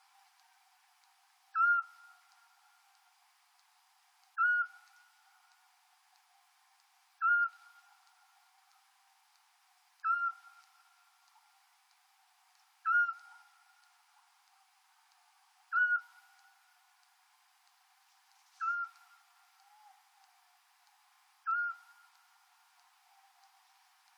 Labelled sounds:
Eurasian Scops Owl (Otus scops)
- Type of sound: song